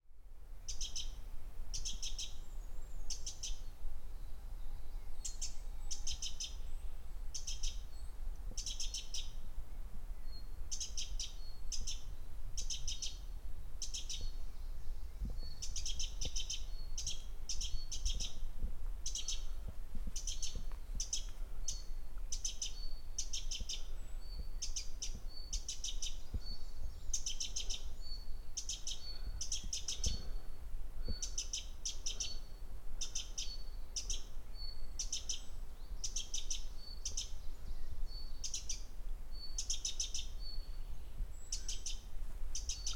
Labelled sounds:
Eurasian Wren (Troglodytes troglodytes)
- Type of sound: call
- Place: Borjomi-Kharagauli NP - HQ area, Georgia
- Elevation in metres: 850
- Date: 2022-05-04 07:30
- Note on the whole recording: Same bird as featured singing in XC734562 and XC734563 calling from dense vegetation in shallow gully